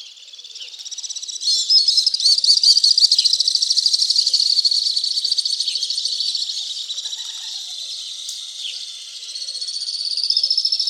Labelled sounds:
Alpine Swift (Tachymarptis melba)